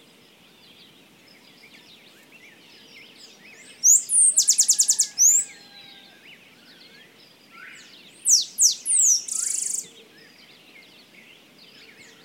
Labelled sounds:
Black-capped Sparrow (Arremon abeillei)
- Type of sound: song